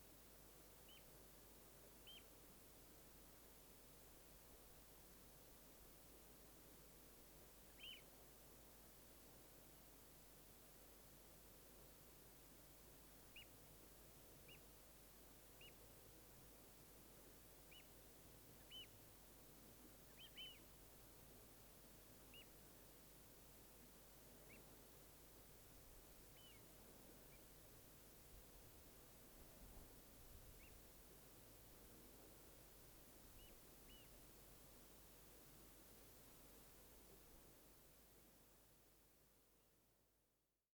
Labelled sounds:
Eurasian Oystercatcher (Haematopus ostralegus)
- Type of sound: nocturnal flight call